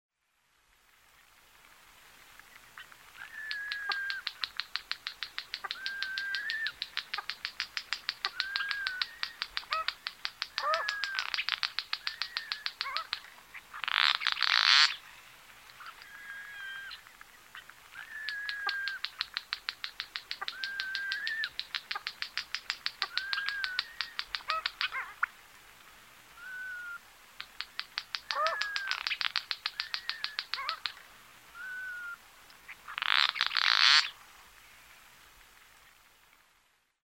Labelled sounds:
Wren-like Rushbird (Phleocryptes melanops)
- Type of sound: call, tk tk tk tk tk tk & others calls
- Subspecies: melanops
- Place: Estancia La Verdosa (San Enrique), Partido de 25 de Mayo, Buenos Aires, Argentina., Argentina
- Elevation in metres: 50
- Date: 2001-10-20